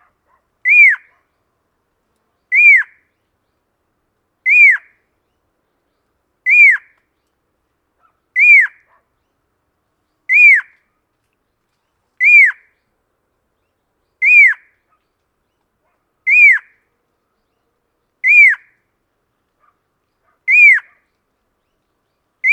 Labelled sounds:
Ocellated Tapaculo (Acropternis orthonyx)
- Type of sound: song